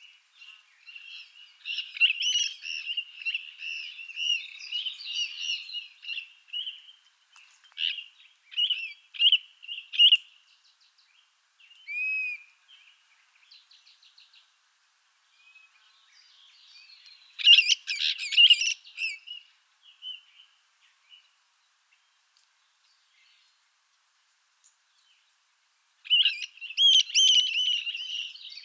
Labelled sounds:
Dusky-capped Flycatcher (Myiarchus tuberculifer)